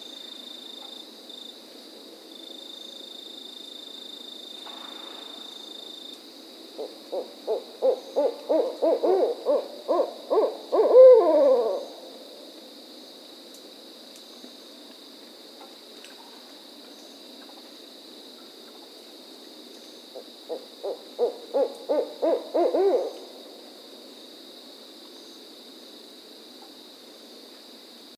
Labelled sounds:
Barred Owl (Strix varia)